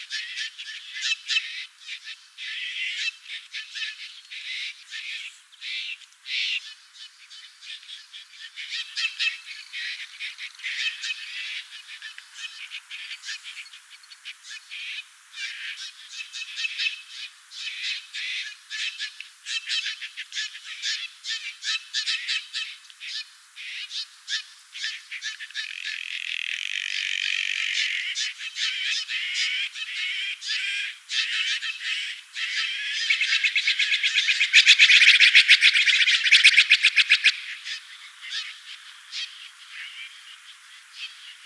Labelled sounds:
Steller's Jay (Cyanocitta stelleri)
- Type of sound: call